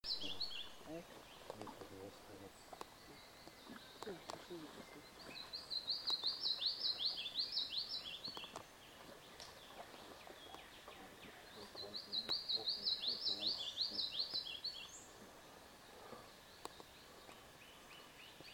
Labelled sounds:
Large Scrubwren (Sericornis nouhuysi)
- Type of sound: call
- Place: Rondon Ridge, Mount Hagen, Dei District, Western Highlands Province, Papua New Guinea
- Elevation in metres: 1600
- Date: 2019-09-11 06:00